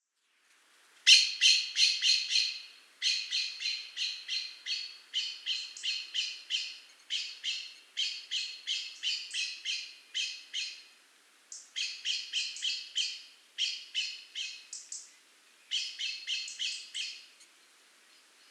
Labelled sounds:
Common Blackbird (Turdus merula)
- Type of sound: call
- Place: Serranía de Ronda (near Parauta), Málaga, Andalucía, Spain
- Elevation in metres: 1200
- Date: 2016-03-24 19:30